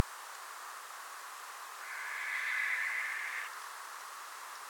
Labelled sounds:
Western Barn Owl (Tyto alba)
- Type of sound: call
- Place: Maarn, Utrechtse Heuvelrug, Utrecht, Netherlands
- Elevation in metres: 10
- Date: 2018-09-11 00:00